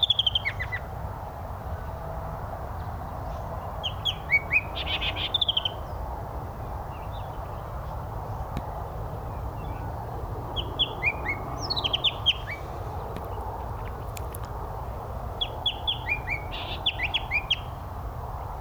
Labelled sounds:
Chestnut-vented Warbler (Curruca subcoerulea)
- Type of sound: song